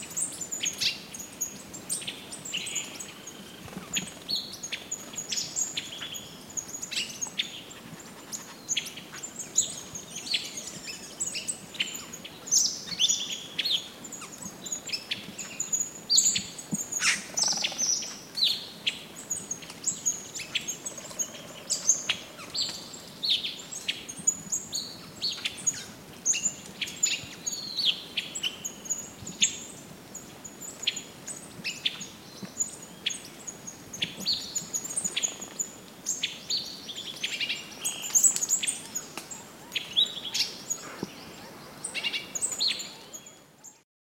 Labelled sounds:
Thick-billed Euphonia (Euphonia laniirostris)